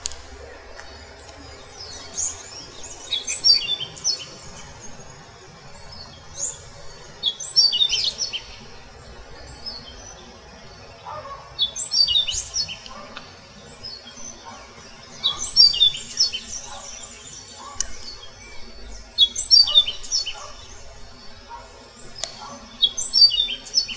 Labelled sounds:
Orange-billed Nightingale-Thrush (Catharus aurantiirostris)
- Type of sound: call